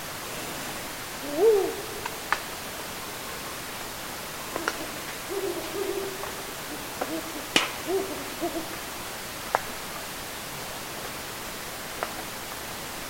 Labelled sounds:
African Wood Owl (Strix woodfordii)
- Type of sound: call